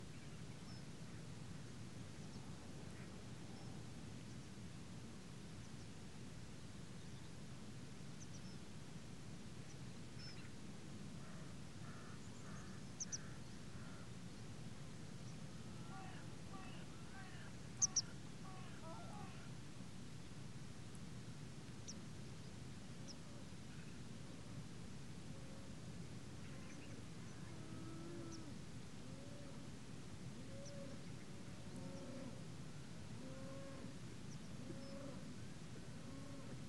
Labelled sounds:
Grey Wagtail (Motacilla cinerea)
- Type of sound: flight call
- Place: Ballyvoge, Cork, County Cork, Ireland
- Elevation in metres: 20
- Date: 2022-08-27 07:00